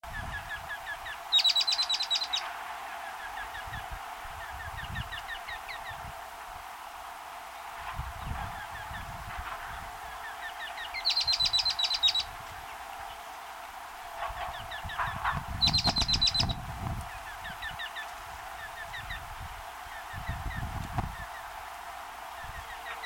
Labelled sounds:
Serra Antwren (Formicivora serrana)
- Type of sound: alarm call
- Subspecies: littoralis
- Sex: male
- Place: Peró, Cabo Frio, Rio de Janeiro, Brazil
- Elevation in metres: 10
- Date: 2013-09-10 08:00